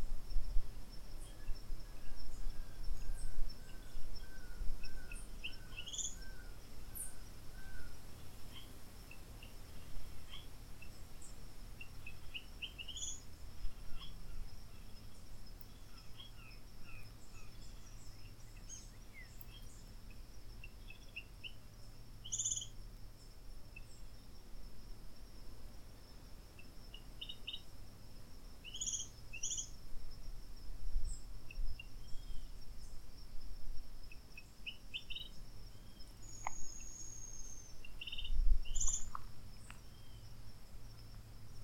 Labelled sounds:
Eared Pygmy Tyrant (Myiornis auricularis)
- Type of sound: song